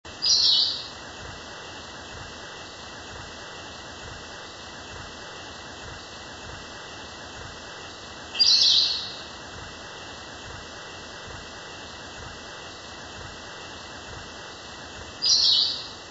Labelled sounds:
Lesser Greenlet (Pachysylvia decurtata)
- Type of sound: song
- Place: Logger Trail, Chan Chich, Belize
- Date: 2000-03-24